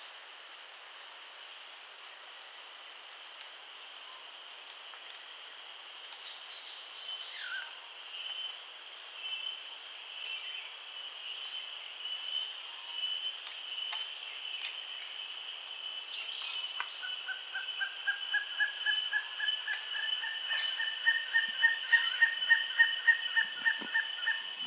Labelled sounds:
Grey-headed Kite (Leptodon cayanensis)
- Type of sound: song